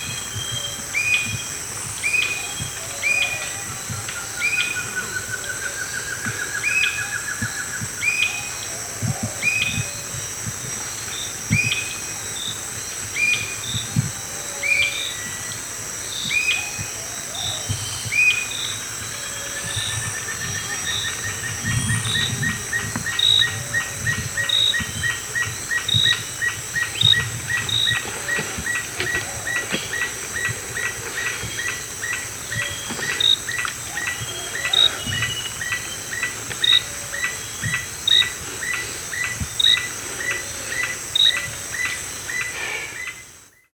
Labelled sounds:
White-chinned Jacamar (Galbula tombacea)
- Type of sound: call